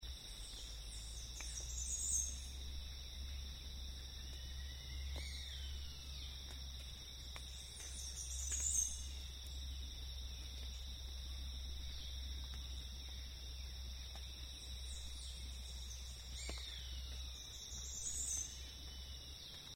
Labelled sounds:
Grey-throated Warbler (Myiothlypis cinereicollis)
- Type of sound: song
- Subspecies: cinereicollis
- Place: Laguna Tabacal, Colombia
- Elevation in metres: 1380
- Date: 2013-02-08 09:00